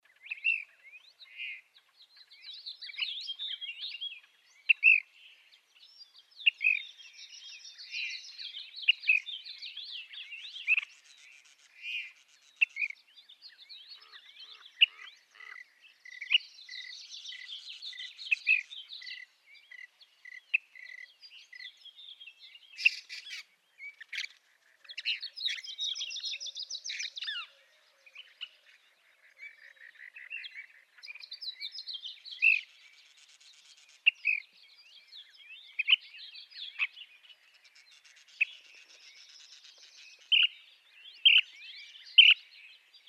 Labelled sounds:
Ash-throated Flycatcher (Myiarchus cinerascens)
- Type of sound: call
- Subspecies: cinerascens
- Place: Portal, Arizona, United States
- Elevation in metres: 1400
- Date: 2015-06-09 05:26
- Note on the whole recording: in an Arizona Walnut and then (mostly) on a utility wire, shaking and drying out and preening a little after a shower last night; individual No 1 recorded today